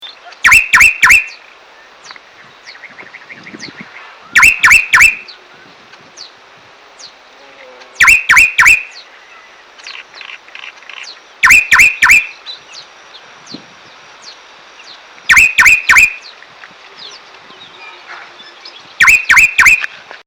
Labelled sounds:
Papyrus Gonolek (Laniarius mufumbiri)
- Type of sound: call
- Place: Kyaka-Bukoba Road (1), Tanzania
- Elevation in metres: 1149
- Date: 2010-05-30 11:35
- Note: a different call of 3 simple notes as opposed to the one usually heard in Rwanda